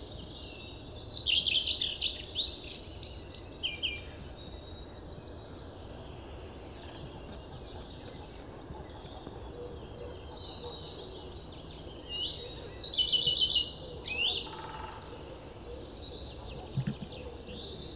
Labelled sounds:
Common Redstart (Phoenicurus phoenicurus)
- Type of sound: song